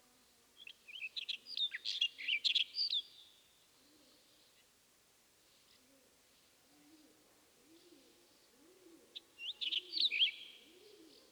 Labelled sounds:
Black Wheatear (Oenanthe leucura)
- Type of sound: song
- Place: Province de Boulemane, Fès-Meknès, Morocco
- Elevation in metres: 1200
- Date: 2019-05-12 06:30